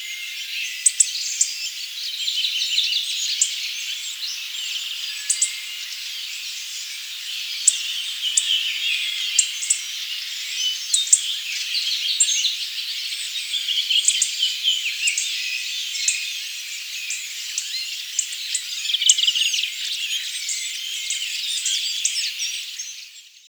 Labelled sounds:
Hawfinch (Coccothraustes coccothraustes)
- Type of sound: call, song
- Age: adult
- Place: Seeholz (near Dießen am Ammersee), Landsberg/Lech, Upper Bavaria, Bavaria, Germany
- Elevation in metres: 550
- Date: 2023-04-08 07:25
- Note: A flock high above in the trees. In the background the morning chorus with big flocks of Redwings. Day not frosty but grey and wet, when I Ieave it begins to rain. Cut from XC792832